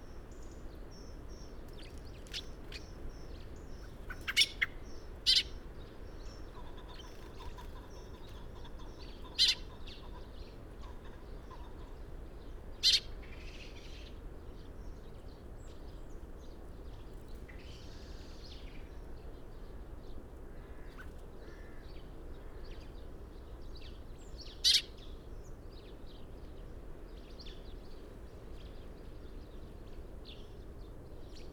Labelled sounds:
Eurasian Tree Sparrow (Passer montanus)